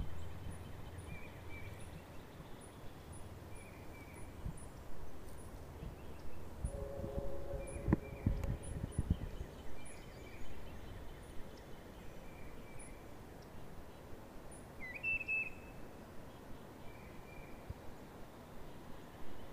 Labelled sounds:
Tufted Titmouse (Baeolophus bicolor)